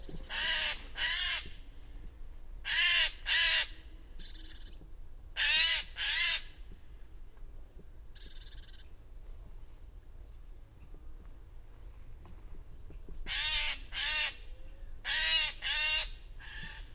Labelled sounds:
Eurasian Jay (Garrulus glandarius)
- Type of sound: call
- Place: Martigny-le-Comte, Saône-et-Loire, Bourgogne Franche-Comté, France
- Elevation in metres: 340
- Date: 2016-10-06 19:30